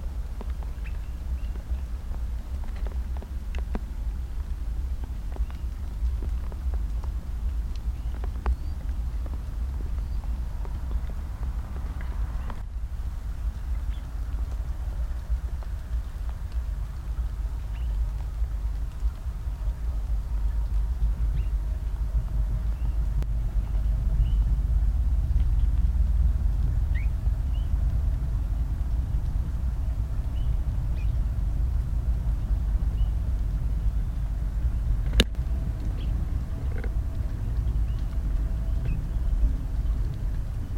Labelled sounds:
Swainson's Thrush (Catharus ustulatus)